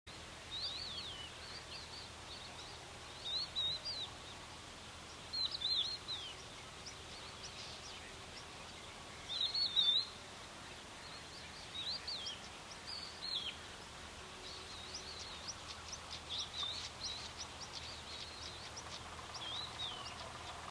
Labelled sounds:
Crested Lark (Galerida cristata)
- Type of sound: flight call
- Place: brazo del este, sevilla, andalucía, Spain
- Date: 2015-10-10
- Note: La grabación fue obtenida por audiotrampeo, dejando el receptor colgado durante horas de un taray. El ecosistema consiste en zonas de cultivo de arrozal con su sistema de canales de riego rodeados de vegetación que en origen era eneal y carrizal pero está siendo sustituído por el taray a causa de la desecación y del sobrepastoreo del ganado. Además quedan algunas zonas esteparias aledañas a marismas y algunas regiones con almajo, pero cada vez son menos